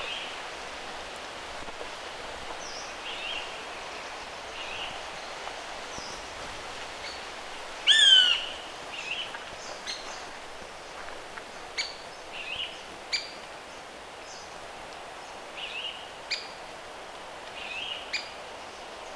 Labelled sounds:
Lesser Yellownape (Picus chlorolophus)
- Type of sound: call